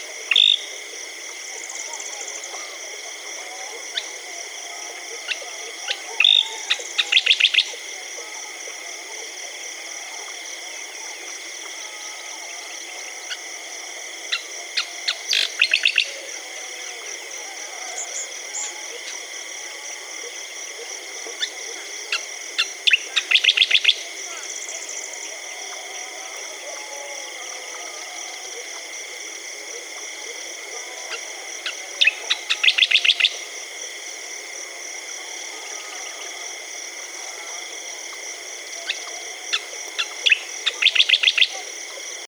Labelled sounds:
Striated Grassbird (Megalurus palustris)
- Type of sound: song